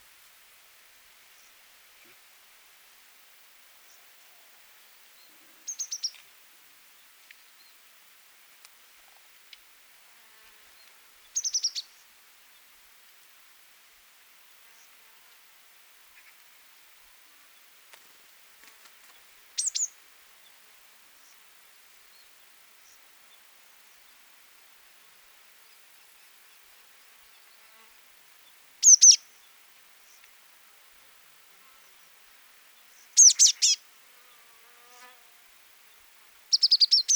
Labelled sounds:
Azure Tit (Cyanistes cyanus)
- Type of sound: call